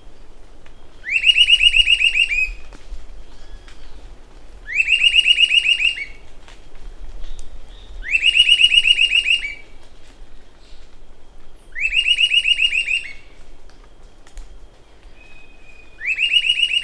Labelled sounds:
Grey-hooded Attila (Attila rufus)
- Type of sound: alarm call